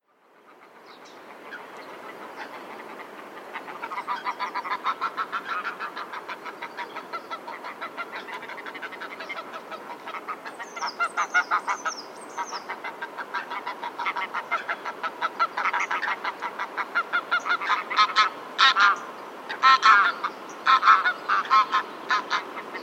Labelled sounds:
Greylag Goose (Anser anser)
- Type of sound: call, duet
- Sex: female, male
- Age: adult
- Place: Jakobsberg, Järfälla Municipality, Stockholm County, Sweden
- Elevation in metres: 30
- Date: 2021-04-24 12:00
- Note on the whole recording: Pair on breeding territory